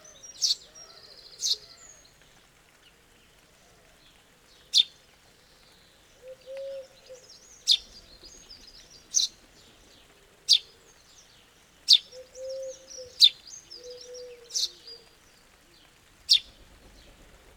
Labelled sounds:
Eurasian Tree Sparrow (Passer montanus)